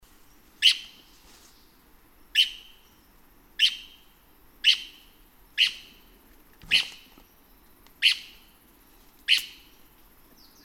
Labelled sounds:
Pale-browed Treehunter (Cichlocolaptes leucophrus)
- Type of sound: call
- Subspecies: leucophrus
- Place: Boa Nova, BA - wet forest, Brazil
- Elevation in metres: 825
- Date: 2002-07-24 15:12